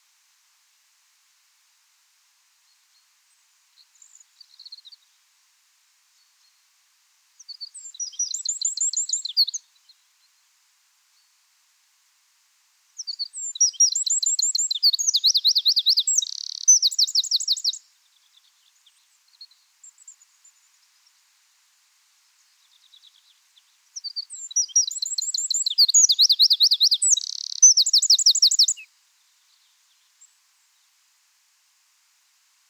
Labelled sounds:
Eurasian Wren (Troglodytes troglodytes)
- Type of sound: song